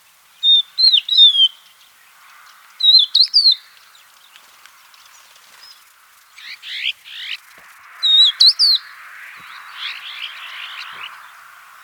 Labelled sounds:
Crested Lark (Galerida cristata)